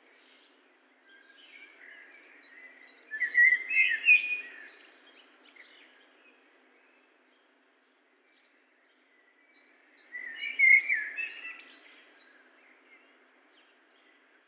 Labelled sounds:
Common Blackbird (Turdus merula)
- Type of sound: song